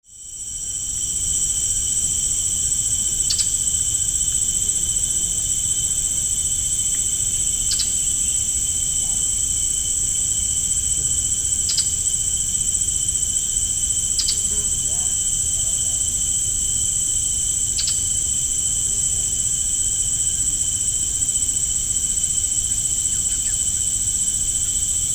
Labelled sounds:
Spectacled Spiderhunter (Arachnothera flavigaster)
- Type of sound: call
- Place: Near Lesan protected area, Berau District, East Kalimantan, Indonesia
- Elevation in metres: 315
- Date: 2007-05-23 10:30